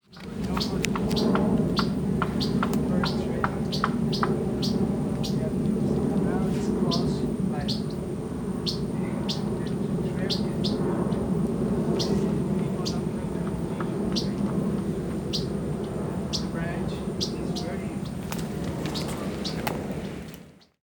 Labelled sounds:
Red-breasted Chat (Granatellus venustus)
- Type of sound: call
- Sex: male
- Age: adult
- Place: Oax, Mex, parque Nacional Huatulco, Mexico
- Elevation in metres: 100
- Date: 2022-11-26 17:07